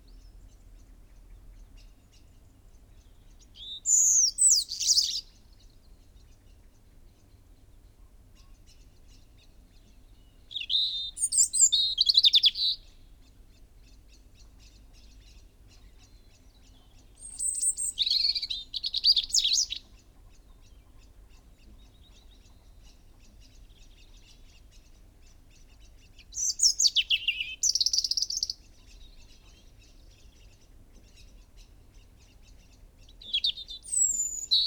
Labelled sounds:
European Robin (Erithacus rubecula)
- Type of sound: song